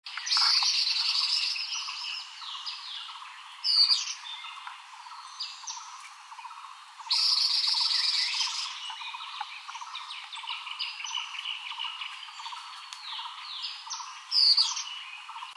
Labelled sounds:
Grey-throated Babbler (Stachyris nigriceps)
- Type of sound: call
- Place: Bird Trail, Phu Suan Sai National Park, Thailand
- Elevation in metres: 1000
- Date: 2018-02-14 09:00